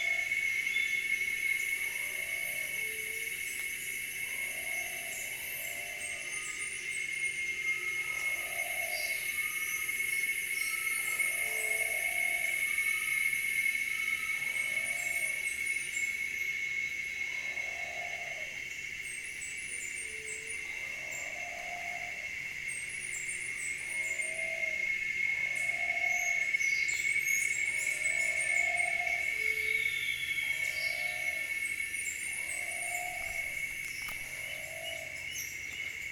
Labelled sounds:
Short-billed Pigeon (Patagioenas nigrirostris)